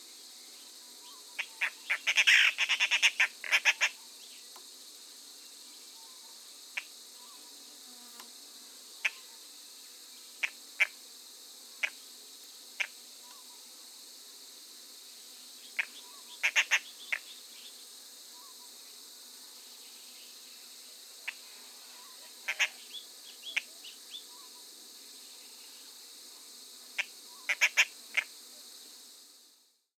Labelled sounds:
Oriental Dollarbird (Eurystomus orientalis)
- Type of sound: call